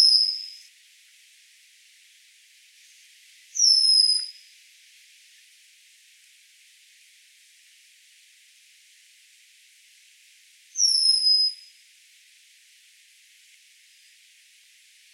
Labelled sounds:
Malayan Whistling Thrush (Myophonus robinsoni)
- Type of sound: call